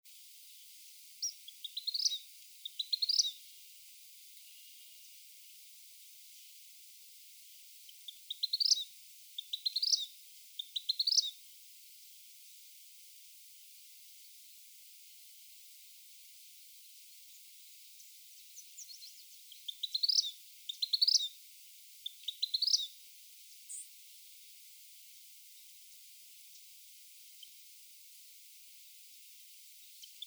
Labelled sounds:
Vermilion Flycatcher (Pyrocephalus obscurus)
- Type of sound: call, flight song, song
- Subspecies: flammeus
- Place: San Bernardino National Wildlife Refuge, Cochise County, Arizona, United States
- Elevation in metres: 1100
- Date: 2012-03-28 06:36
- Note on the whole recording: last song was in flight; high pass filtering, some mic handling editing (interval slightly shortened) in last song